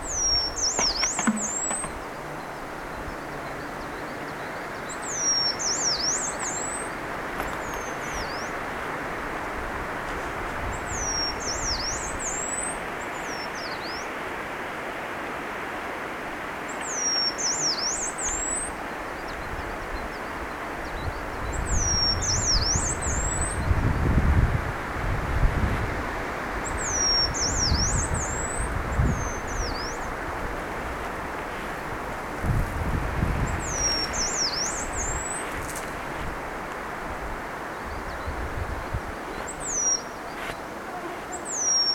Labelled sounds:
Yellow-browed Warbler (Phylloscopus inornatus)
- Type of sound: duet